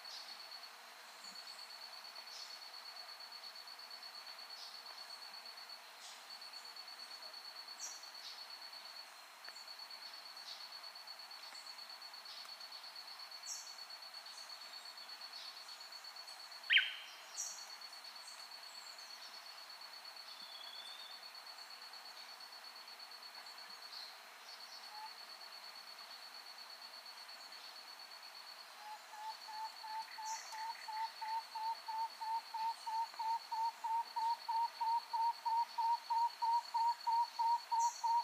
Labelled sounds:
Spotted Bamboowren (Psilorhamphus guttatus)
- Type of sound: song